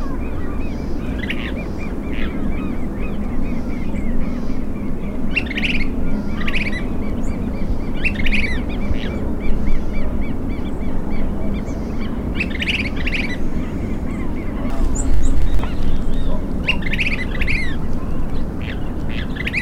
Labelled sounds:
Brown-crested Flycatcher (Myiarchus tyrannulus)